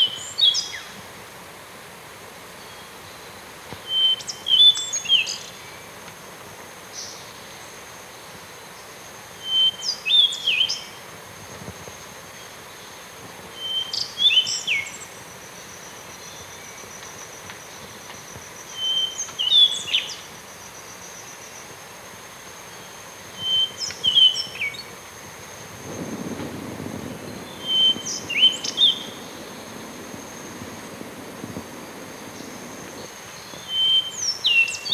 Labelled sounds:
Rufous-brown Solitaire (Cichlopsis leucogenys)
- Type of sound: song